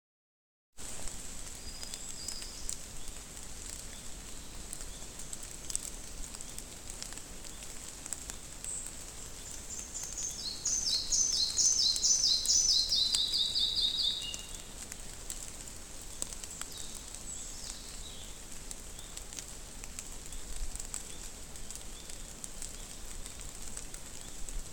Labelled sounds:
Red-breasted Flycatcher (Ficedula parva)
- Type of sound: call, song
- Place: Klinteskoven, Møn, Denmark
- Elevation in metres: 110
- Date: 2022-05-21 06:05